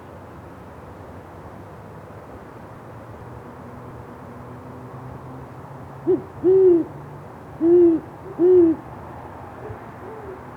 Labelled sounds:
Great Horned Owl (Bubo virginianus)
- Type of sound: song